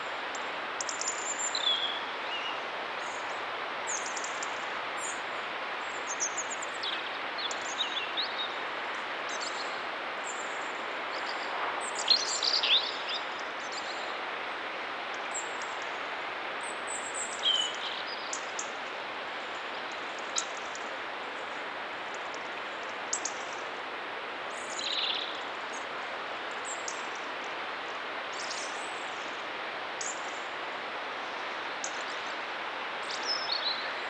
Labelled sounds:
European Robin (Erithacus rubecula)
- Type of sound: call, song, various calls
- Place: Île-de-Sein, Finistère, Bretagne, France
- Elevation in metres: 0
- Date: 2019-10-07 09:00